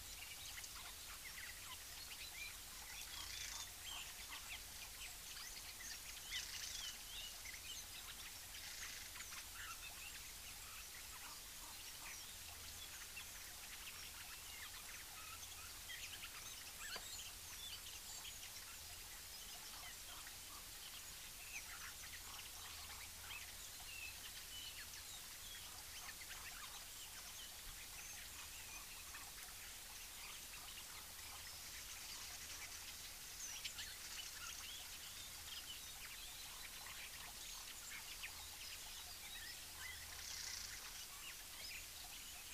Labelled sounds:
Mistle Thrush (Turdus viscivorus)